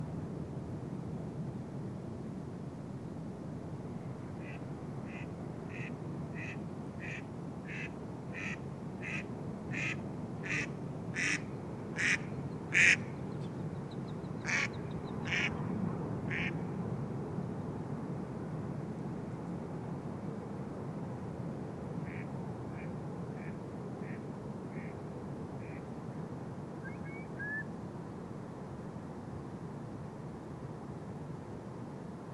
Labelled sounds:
Mallard (Anas platyrhynchos)
- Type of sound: nocturnal flight call
- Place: Ballyvoge, Cork, County Cork, Ireland
- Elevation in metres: 50
- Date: 2022-01-24 05:30